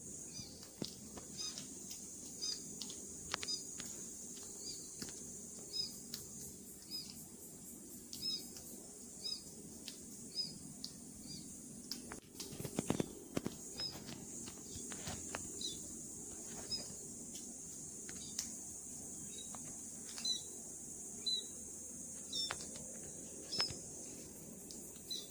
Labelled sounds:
Glossy Black Cockatoo (Calyptorhynchus lathami)
- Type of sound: begging call